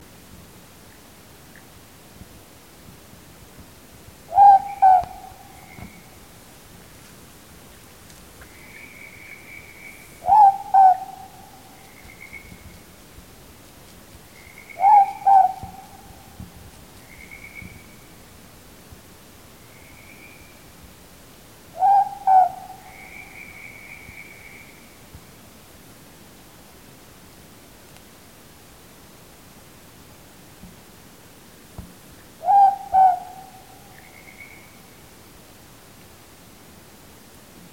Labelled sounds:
Morepork (Ninox novaeseelandiae)
- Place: Pakihi, Okarito, New Zealand
- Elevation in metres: 80
- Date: 2011-07-11
- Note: single bird, nearly full moon